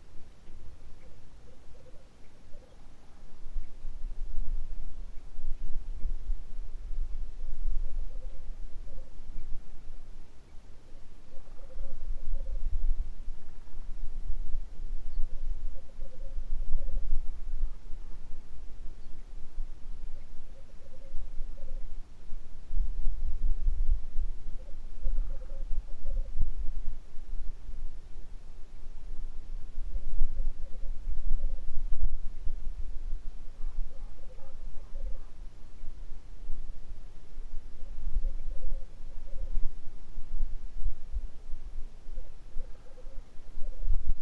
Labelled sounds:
Black Grouse (Lyrurus tetrix)